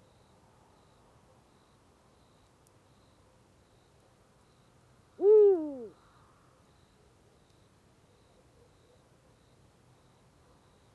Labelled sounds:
Eurasian Eagle-Owl (Bubo bubo)
- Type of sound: song